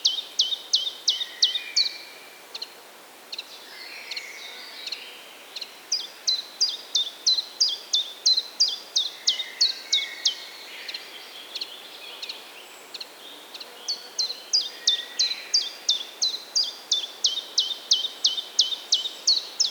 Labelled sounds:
Common Chiffchaff (Phylloscopus collybita)
- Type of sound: song